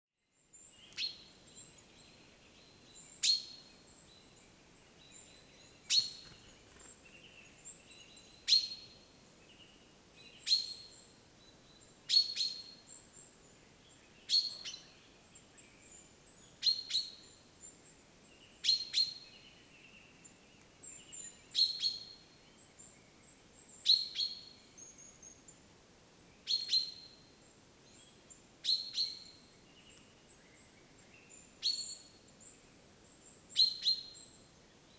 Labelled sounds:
Common Chaffinch (Fringilla coelebs)
- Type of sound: call
- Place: Sainte-Colombe-sur-Guette, Aude, Occitanie, France
- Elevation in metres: 1200
- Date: 2022-02-28 09:35